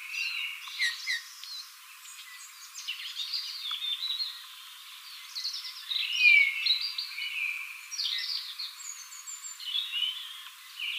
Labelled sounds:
Eurasian Bullfinch (Pyrrhula pyrrhula)
- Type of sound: song